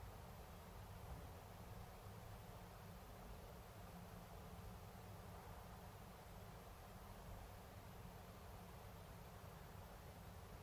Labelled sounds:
Tawny Owl (Strix aluco)
- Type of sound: song